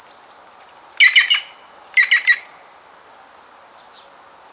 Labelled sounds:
European Green Woodpecker (Picus viridis)
- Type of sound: flight call
- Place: Davron, Yvelines, Île-de-France, France
- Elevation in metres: 110
- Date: 2021-09-03 07:00